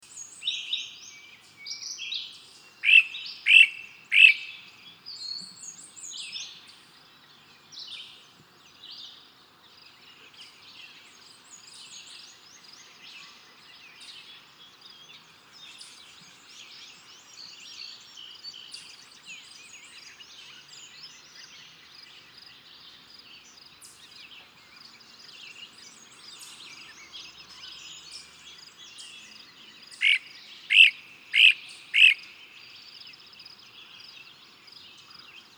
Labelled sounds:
Great Crested Flycatcher (Myiarchus crinitus)
- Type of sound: call
- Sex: male
- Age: adult
- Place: Lancy Brook Wetlands Brookline / Mason, Hillsborough County, New Hampshire, United States
- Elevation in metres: 110
- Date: 2020-06-11 10:00